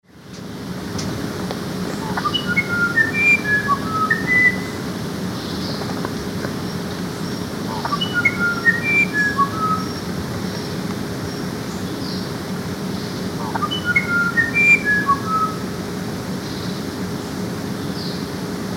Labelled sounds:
Musician Wren (Cyphorhinus arada)
- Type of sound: song
- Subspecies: salvini
- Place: Morona-Santiago: e-slope Cord. de Cutucú: Uuntsuants, Ecuador
- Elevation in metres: 1025
- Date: 2002-01-25 08:48